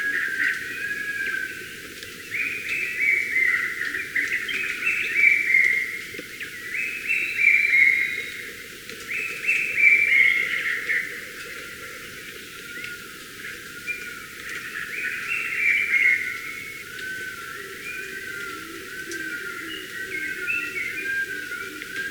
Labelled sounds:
Barred Long-tailed Cuckoo (Cercococcyx montanus)
- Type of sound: song